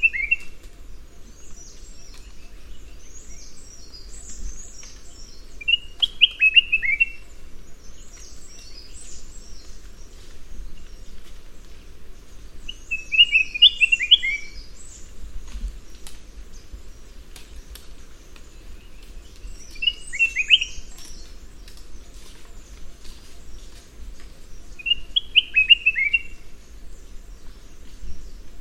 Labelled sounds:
Flame-throated Bulbul (Rubigula gularis)
- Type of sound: call